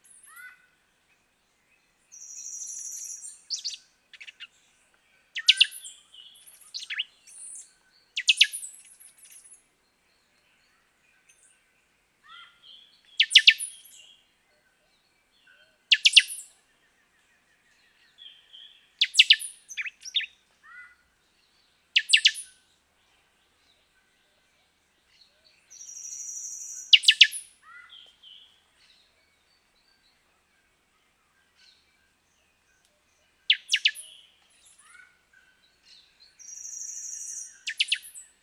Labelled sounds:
Buffy-fronted Seedeater (Sporophila frontalis)
- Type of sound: call